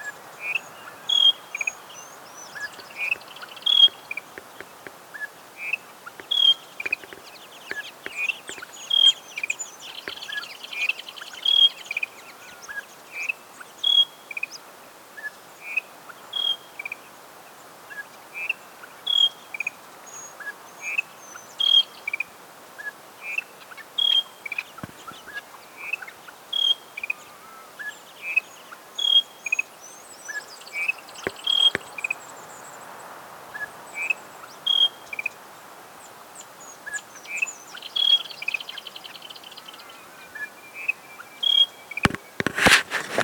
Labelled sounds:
Black-throated Whipbird (Psophodes nigrogularis)
- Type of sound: song